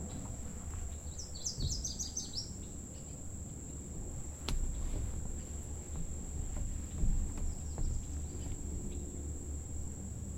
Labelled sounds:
American Yellow Warbler (Setophaga aestiva)
- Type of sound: song
- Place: Bernards, Somerset County, New Jersey, United States
- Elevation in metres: 70
- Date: 2022-07-29 09:00